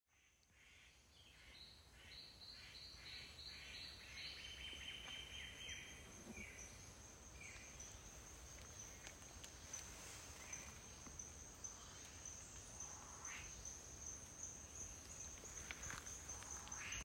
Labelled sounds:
Purple-throated Fruitcrow (Querula purpurata)
- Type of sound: call
- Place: Pipeline road, Panama
- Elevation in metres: 50
- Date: 2021-12-28 07:30